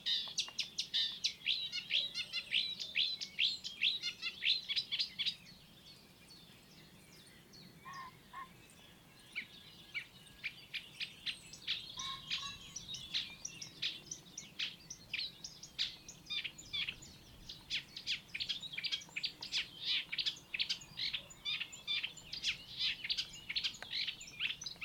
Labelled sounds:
Marsh Warbler (Acrocephalus palustris)
- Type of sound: song